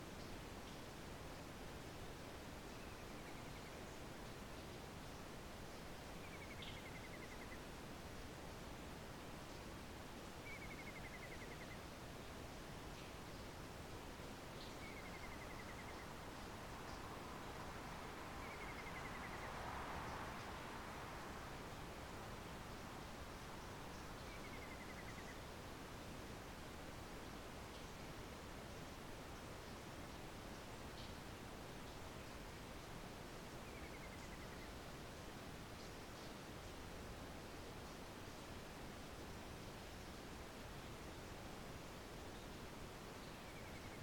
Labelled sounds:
Eurasian Whimbrel (Numenius phaeopus)
- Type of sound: nocturnal flight call
- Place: Great Britain (near Wallington), Greater London, England, United Kingdom
- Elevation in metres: 80
- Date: 2020-05-04 01:42
- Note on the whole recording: Unmodified. Recorded at night using Tascam DR-05x recorder and a Depusheng Shotgun Microphone from my suburban, South London garden